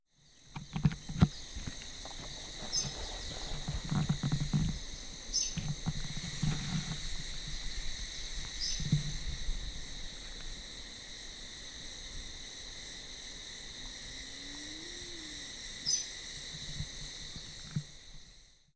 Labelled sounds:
Buff-banded Rail (Hypotaenidia philippensis)
- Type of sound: call
- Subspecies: sethsmithi
- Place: Fetukai, Vanuatu
- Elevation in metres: 280
- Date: 2020-10-17 14:30